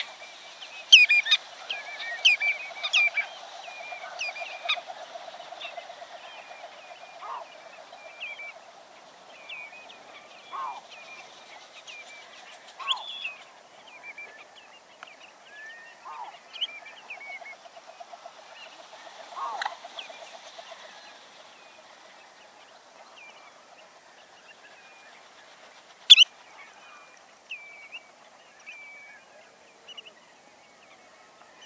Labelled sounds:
Spotted Redshank (Tringa erythropus)